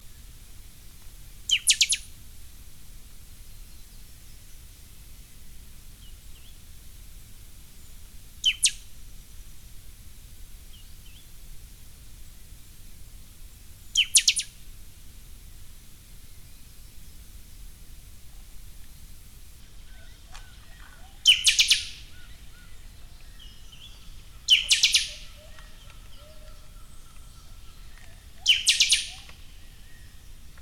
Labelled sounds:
Buffy-fronted Seedeater (Sporophila frontalis)
- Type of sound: ID certainty 100%. (Archiv. tape 331 side A track 10 seq. A)